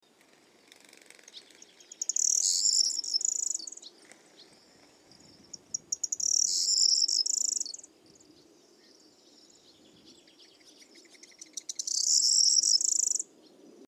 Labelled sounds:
Corn Bunting (Emberiza calandra)
- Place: São Facundo, Abrantes, Portugal
- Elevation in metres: 250
- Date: 2012-05-06 10:30